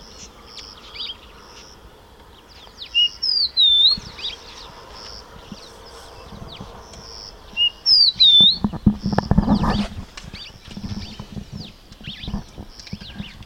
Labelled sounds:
Rufous-naped Lark (Mirafra africana)
- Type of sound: call